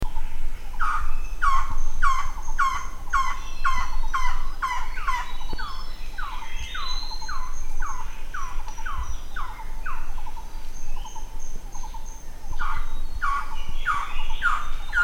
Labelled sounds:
Red-headed Trogon (Harpactes erythrocephalus)
- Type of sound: song
- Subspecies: erythrocephalus
- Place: Seima Biodiversity Conservation Area - trails behind HQ, Cambodia
- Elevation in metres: 140
- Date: 2012-03-17 05:40
- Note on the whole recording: At least three birds present and at least two calling. The male in the foreground has a slightly unusual voice and the number of notes in the series varies from 7 to 12